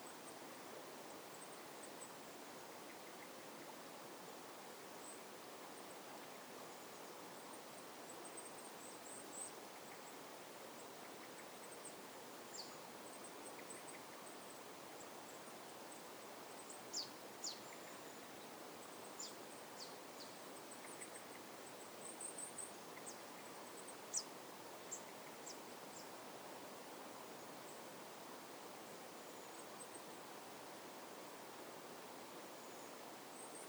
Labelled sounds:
Marsh Tit (Poecile palustris)
- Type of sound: call